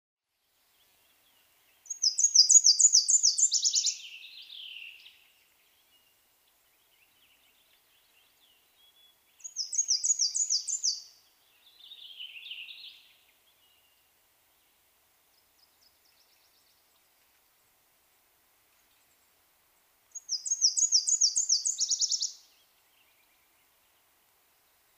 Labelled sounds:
Nashville Warbler (Leiothlypis ruficapilla)
- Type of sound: song
- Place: Road 2182, Nicolet National Forest (north of Argonne), Wisconsin, United States
- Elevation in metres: 500
- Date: 2011-05-25 11:11